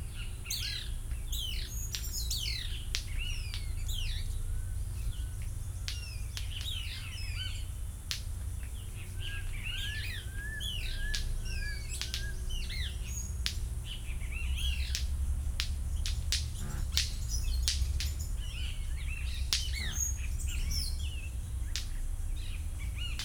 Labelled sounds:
Golden-collared Manakin (Manacus vitellinus)
- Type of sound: song